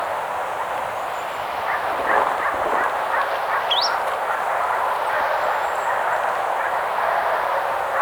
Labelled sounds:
Hume's Leaf Warbler (Phylloscopus humei)
- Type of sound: call
- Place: De Uithof, Den Haag, Zuid-Holland, Netherlands
- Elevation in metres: 0
- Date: 1996-01-02
- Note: Low-frequency filtered